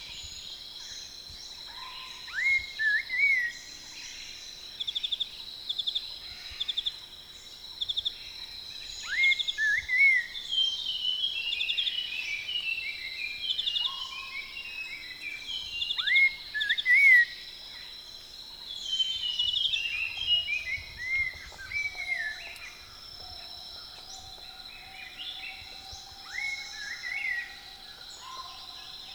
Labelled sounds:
Abbott's Babbler (Malacocincla abbotti)
- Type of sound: song